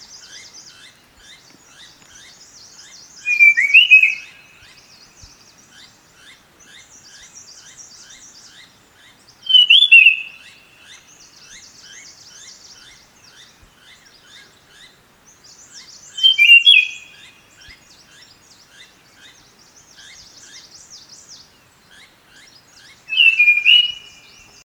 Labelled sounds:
Blue-fronted Robin (Cinclidium frontale)
- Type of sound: song